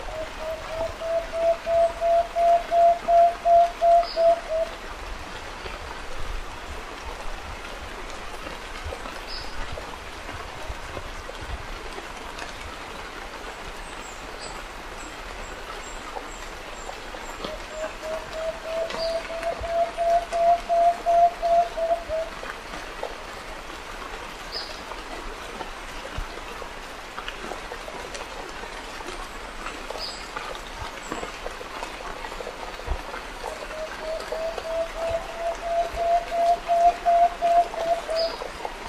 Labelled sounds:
Plain-backed Antpitta (Grallaria haplonota)
- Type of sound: song
- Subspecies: parambae
- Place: Mashpi main road, Pichincha, Ecuador
- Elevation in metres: 1400
- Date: 2017-10-30 8:00
- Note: Heavy rain disturbing a little